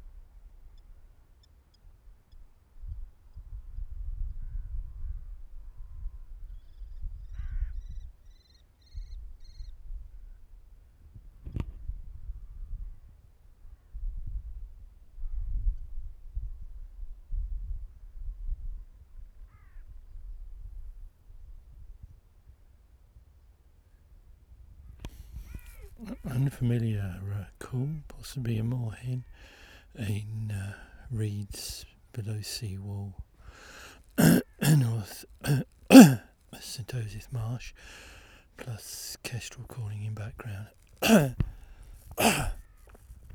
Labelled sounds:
Water Rail (Rallus aquaticus)
- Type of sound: call